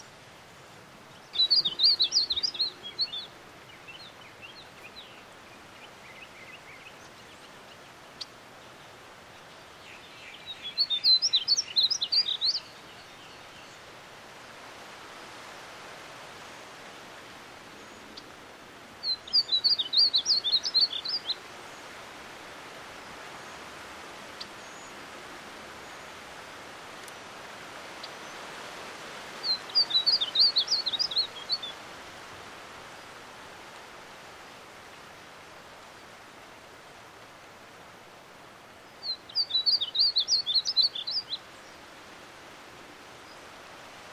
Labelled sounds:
Painted Bunting (Passerina ciris)
- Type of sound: song
- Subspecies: ciris
- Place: Savannah, Chatham, Georgia, United States
- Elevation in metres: 11
- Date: 2013-06-11 09:30
- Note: The only modification to this recording is slight amplification. The bird responded easily to a playback and continued the song for over a minute. It is possible it was a basic plumaged male I had seen singed in the vicinity a few minutes earlier. The tree from which it vocalized was likely a Live Oak (Quercus virginiana